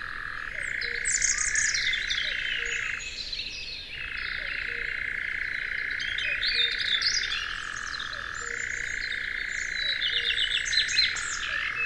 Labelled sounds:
European Nightjar (Caprimulgus europaeus)
- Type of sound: song